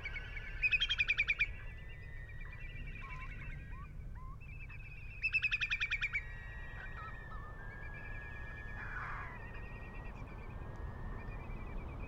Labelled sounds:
Eurasian Whimbrel (Numenius phaeopus)
- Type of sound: call